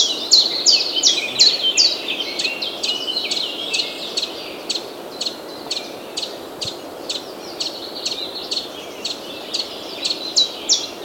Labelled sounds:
Common Chiffchaff (Phylloscopus collybita)
- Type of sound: song